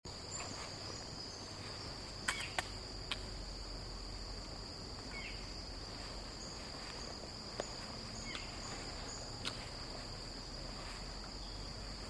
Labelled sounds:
Barred Cuckooshrike (Coracina lineata)
- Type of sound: call
- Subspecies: lineata
- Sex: male
- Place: Cassowary House, Kuranda, Queensland, Australia
- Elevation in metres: 360
- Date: 2014-05-10 08:30
- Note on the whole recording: One calling from a dense fig, slightly odd calls not dissimilar to some of Aus Figbird, not as nasal as they often are with this cuckooshrike here, and quite unlike the calls of New Guinea birds